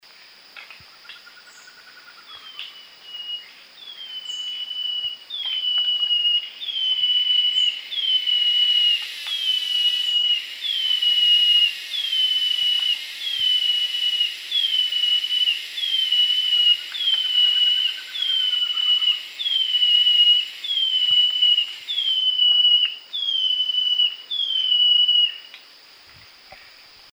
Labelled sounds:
Brown-headed Greenlet (Hylophilus brunneiceps)
- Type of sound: song
- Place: Mitú Cachiveira, Mitú, Colombia
- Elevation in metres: 190
- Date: 2014-02-20